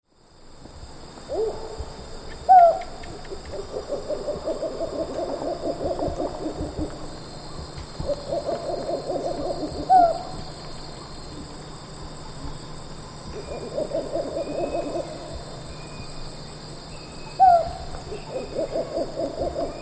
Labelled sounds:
Collared Scops Owl (Otus lettia)
- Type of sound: call
- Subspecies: lettia
- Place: Tmat Boey, Preah Vihear Province, Cambodia
- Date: 2009-02-21